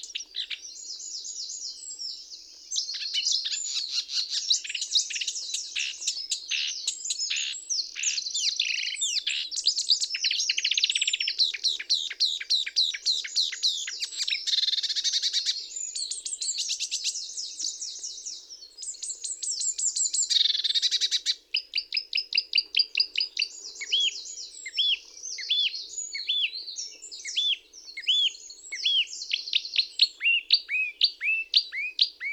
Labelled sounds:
Marsh Warbler (Acrocephalus palustris)
- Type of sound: song